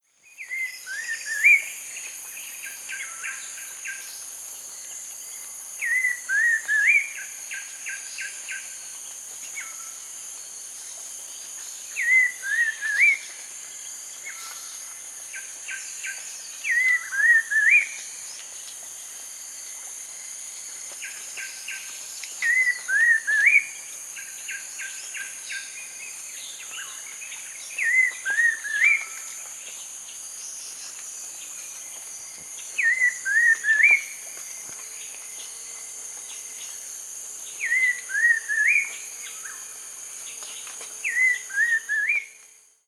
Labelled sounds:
Abbott's Babbler (Malacocincla abbotti)
- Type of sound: song
- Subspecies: olivacea
- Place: Taman Negara National Park, Malaysia
- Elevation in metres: 110
- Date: 1988-02-25 09:00